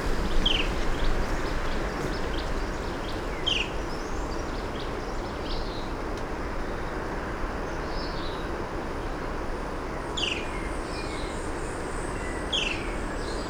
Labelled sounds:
Spotted Woodcreeper (Xiphorhynchus erythropygius)
- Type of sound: call
- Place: Puntarenas, Costa Rica
- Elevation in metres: 1400
- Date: 2013-05-26 10:11